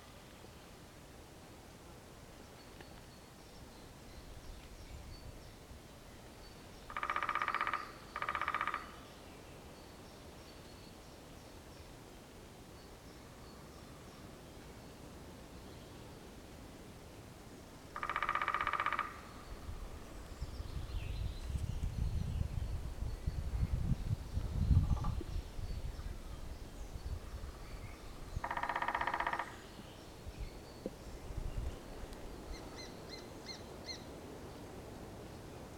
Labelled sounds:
Lesser Spotted Woodpecker (Dryobates minor)
- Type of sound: drumming